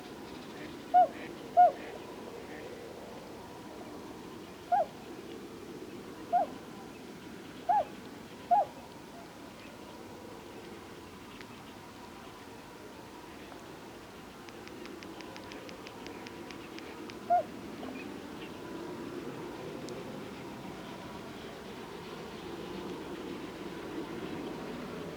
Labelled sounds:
Tundra Swan (Cygnus columbianus)
- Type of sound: nocturnal flight call
- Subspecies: bewickii
- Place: Radonvilliers, Aube, Grand Est, France
- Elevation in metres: 140
- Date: 2022-01-01 00:30